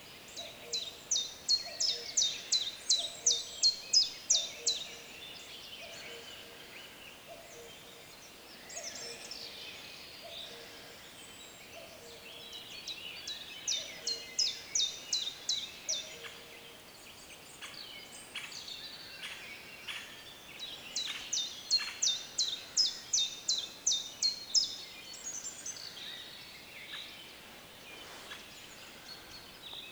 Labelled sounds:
Common Chiffchaff (Phylloscopus collybita)
- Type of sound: song
- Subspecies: collybita
- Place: Drégelypalánk, Rétság District, Nógrád County, Hungary
- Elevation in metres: 400
- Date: 2011-04-30 06:40
- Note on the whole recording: Unmodified. Mature deciduous forest